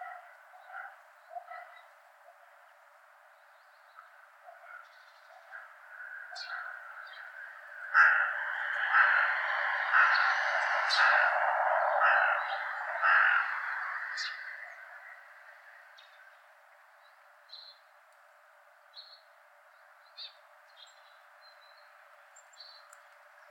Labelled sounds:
Carrion Crow (Corvus corone)
- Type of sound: call